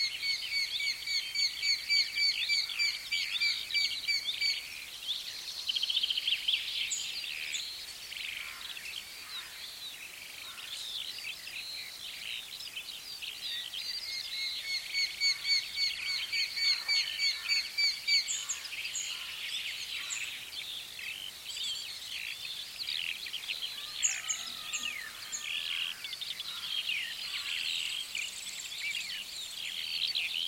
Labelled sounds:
Eurasian Hobby (Falco subbuteo)
- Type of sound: song